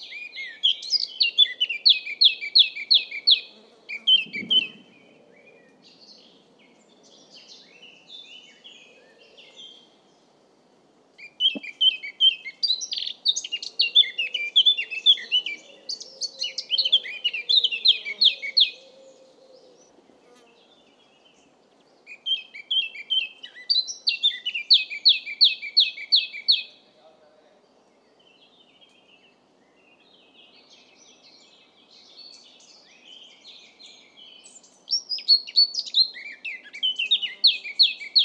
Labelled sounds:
Eurasian Blackcap (Sylvia atricapilla)
- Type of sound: song